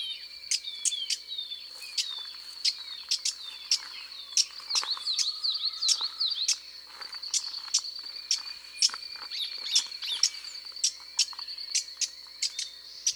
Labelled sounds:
Orange-eyed Thornbird (Phacellodomus erythrophthalmus)